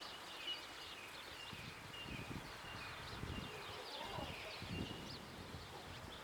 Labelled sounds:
Grey Francolin (Ortygornis pondicerianus)
- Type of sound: call
- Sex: male
- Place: Barbar, Al-Muḥāfaẓat aš-Šamālīyah, Bahrain
- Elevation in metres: 0
- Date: 2022-01-08 11:00
- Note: Abundant around the island